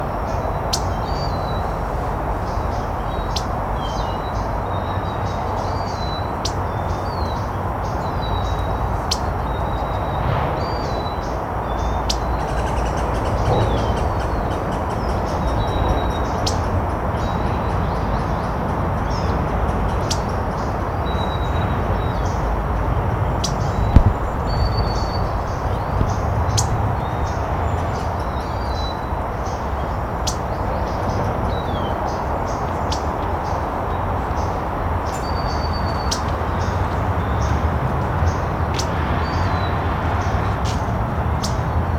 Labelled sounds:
Varied Bunting (Passerina versicolor)
- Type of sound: call
- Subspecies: dickeyae
- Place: Parque Los Colomos, Guadalajara, Jalisco, Mexico
- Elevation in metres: 1600
- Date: 2015-08-29 11:30